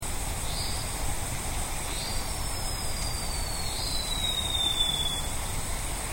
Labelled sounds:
Sharpbill (Oxyruncus cristatus)
- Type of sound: song
- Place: Parque do Zizo, Sao Paulo State, Brazil
- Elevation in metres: 630
- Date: 2005-11-29 14:15
- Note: seen nearly every day